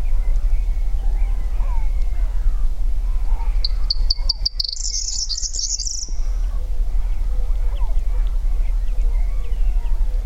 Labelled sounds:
Corn Bunting (Emberiza calandra)
- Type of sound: song